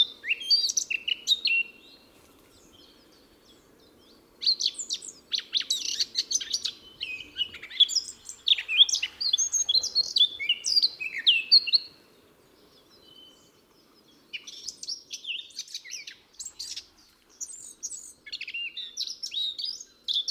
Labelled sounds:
Eurasian Blackcap (Sylvia atricapilla)
- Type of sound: song